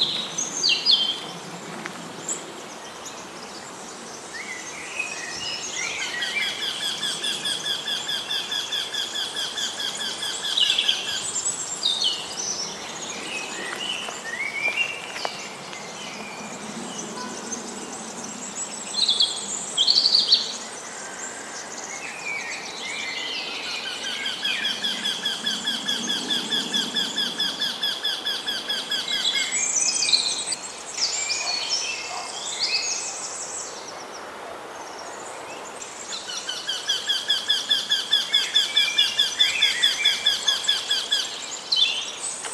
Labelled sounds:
Eurasian Wryneck (Jynx torquilla)
- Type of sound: song